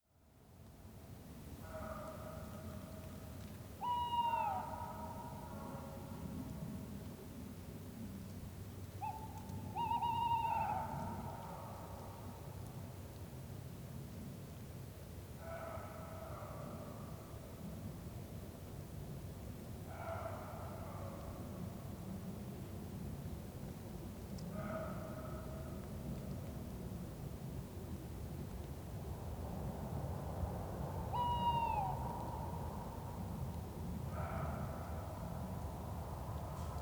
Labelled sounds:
Tawny Owl (Strix aluco)
- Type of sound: call, song
- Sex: female, male
- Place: Naturpark Stromberg-Heuchelberg, Baden-Württemberg, Germany
- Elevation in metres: 300
- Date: 2021-05-09 21:52
- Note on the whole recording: Clearing surrounded by mixed forest. Extract of XC660997. Equipment: Sony PCM-D100